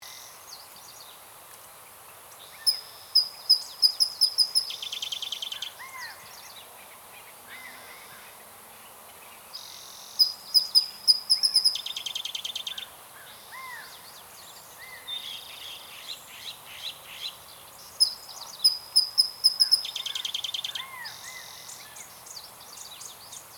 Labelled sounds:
California Towhee (Melozone crissalis)
- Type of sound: call, song
- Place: Ronald W. Casper Regional Park, Orange County, California, United States
- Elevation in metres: 140
- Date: 2023-05-19 06:00